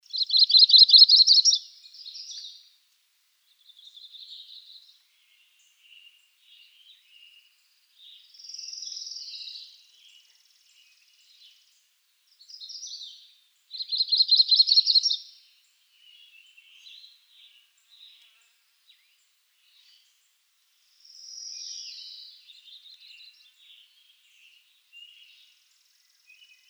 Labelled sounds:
Audubon's Warbler (Setophaga auduboni)
- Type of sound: song
- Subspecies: auduboni
- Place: Trout Creek, Wells Gray Provincial Park, British Columbia, Canada
- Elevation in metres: 750
- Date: 2014-06-28 06:38
- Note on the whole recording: Individual No 4 recorded here; looks pure Audubon's